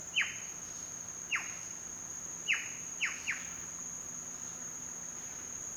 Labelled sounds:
Black-chested Jay (Cyanocorax affinis)
- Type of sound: song
- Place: Portobelo, Provincia de Colón, Panama
- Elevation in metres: 70
- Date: 2017-09-23 09:00
- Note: ID help please. Is this the Coloured Aracari?